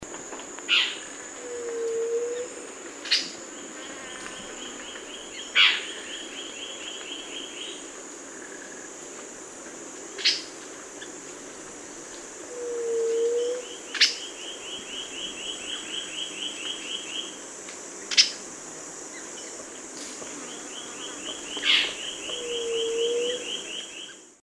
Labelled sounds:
Blackish Antbird (Cercomacroides nigrescens)
- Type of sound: call
- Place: 10km southeast of Borba, AM, Brazil
- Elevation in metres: 40
- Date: 2004-08-15 11:09
- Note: Edge of terra firme forest. Two different calls